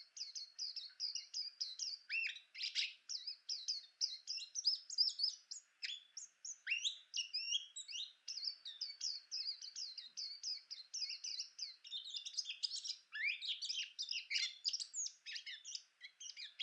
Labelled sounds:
Swinhoe's White-eye (Zosterops simplex)